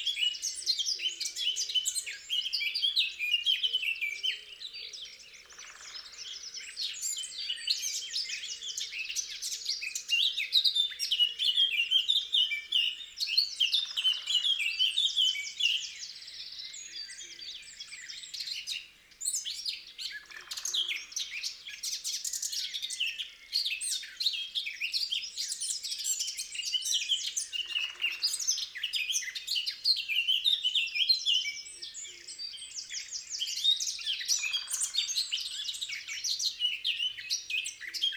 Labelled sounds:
Eurasian Blackcap (Sylvia atricapilla)
- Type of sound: song